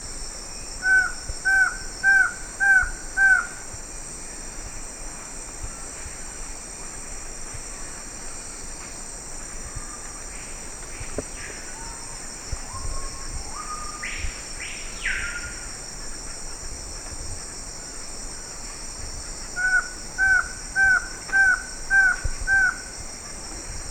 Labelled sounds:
White-shouldered Antshrike (Thamnophilus aethiops)
- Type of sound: call
- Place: Pantiacolla, Peru
- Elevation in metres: 440
- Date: 2014-07-10 15:00
- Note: Calling from terra firme